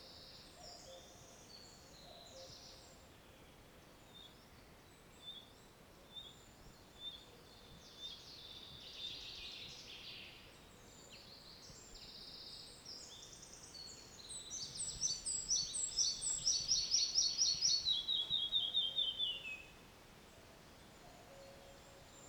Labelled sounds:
Red-breasted Flycatcher (Ficedula parva)